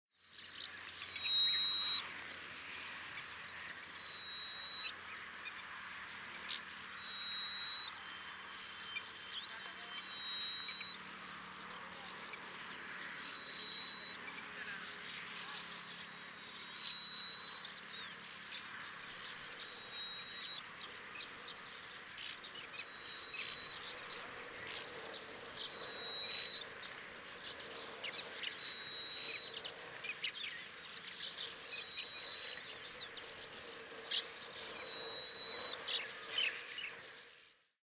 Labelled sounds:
Ashy-crowned Sparrow-Lark (Eremopterix griseus)
- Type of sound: song
- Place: Roopvas, India
- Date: 2019-04-07 16:30
- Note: Song in display flight